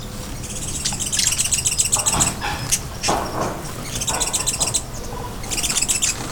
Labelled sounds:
Rufous-vented Whitetip (Urosticte ruficrissa)
- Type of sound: call
- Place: Wildsumaco, 5km NW Guagua Sumaco, Napo, Ecuador
- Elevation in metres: 1400
- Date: 2011-07-21 14:00
- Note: Excitement calls made by adult male